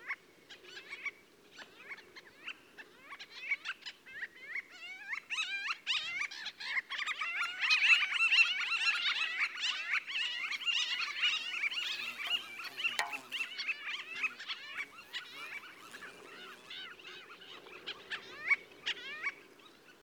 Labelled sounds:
White-tailed Lapwing (Vanellus leucurus)
- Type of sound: call